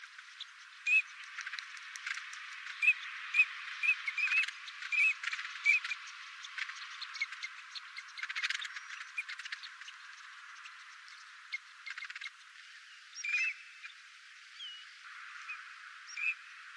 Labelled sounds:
Eurasian Teal (Anas crecca)
- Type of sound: call
- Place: Kvaløysletta, Tromsø, Troms, Norway
- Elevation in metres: 0
- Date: 2016-05-22 08:30